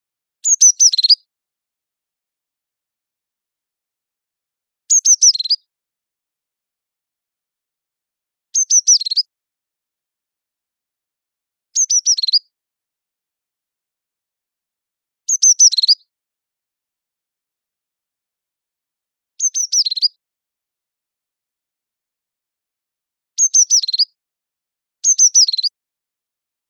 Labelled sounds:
Azure Tit (Cyanistes cyanus)
- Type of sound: song
- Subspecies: cyanus
- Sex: male
- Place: West Ukraine, Ukraine
- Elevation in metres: 190
- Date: 2019-04-28 11:00
- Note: Most usual motif of song with little individual variations for about 12 males for Ukraine